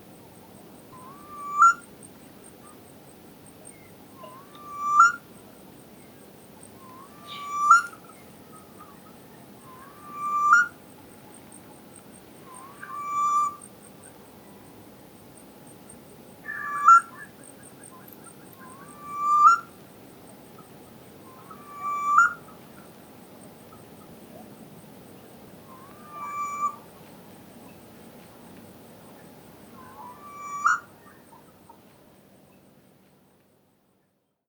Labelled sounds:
Grey-headed Bushshrike (Malaconotus blanchoti)
- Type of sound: song